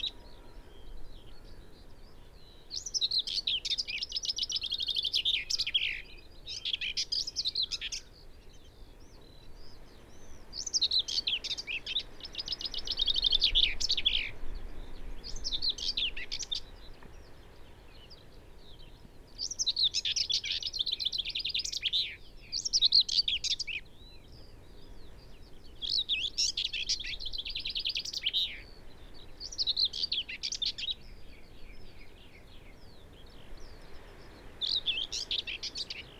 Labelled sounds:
Common Whitethroat (Curruca communis)
- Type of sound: song
- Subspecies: communis
- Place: Ryedale District, (near Helperthorpe), North Yorkshire, England, United Kingdom
- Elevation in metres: 90
- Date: 2021-05-09 06:18